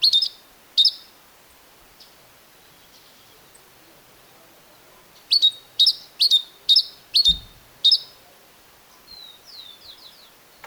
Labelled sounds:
Grey-hooded Sierra Finch (Phrygilus gayi)
- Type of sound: song